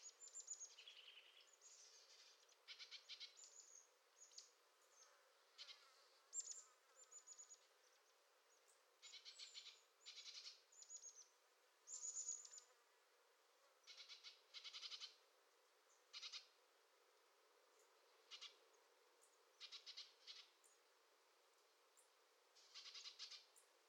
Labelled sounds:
Juniper Titmouse (Baeolophus ridgwayi)